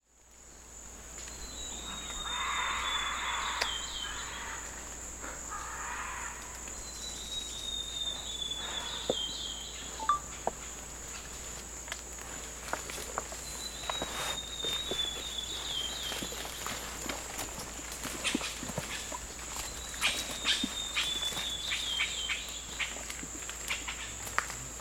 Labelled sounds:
Amazonian Grosbeak (Cyanoloxia rothschildii)
- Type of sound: call, song
- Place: Kabalebo, Kabalebo, Sipaliwini, Suriname
- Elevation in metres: 100
- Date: 2023-02-23 12:00